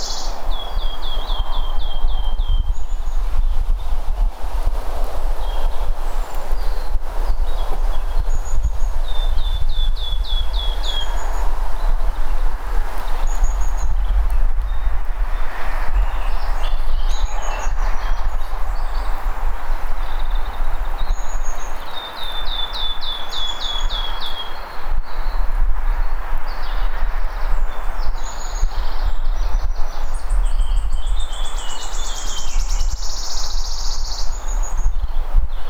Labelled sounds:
Wood Warbler (Phylloscopus sibilatrix)